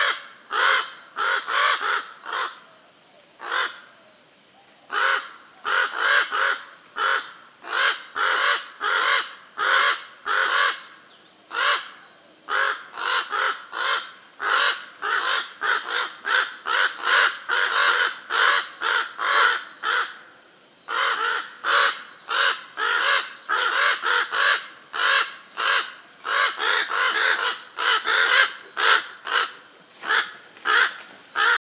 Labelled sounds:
Northern Raven (Corvus corax)
- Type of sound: alarm call